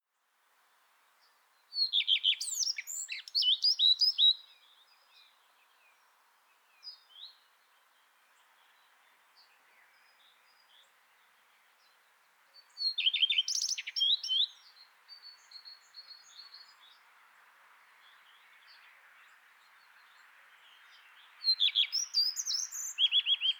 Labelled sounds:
Common Redstart (Phoenicurus phoenicurus)
- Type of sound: song
- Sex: male
- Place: Frankfurt am Main, Darmstadt, Hessen, Germany
- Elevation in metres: 170
- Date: 2021-05-01 08:00